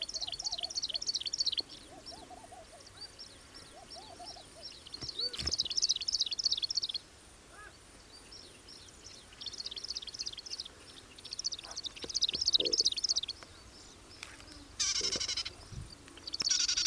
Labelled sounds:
Rufous-fronted Prinia (Prinia buchanani)
- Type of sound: song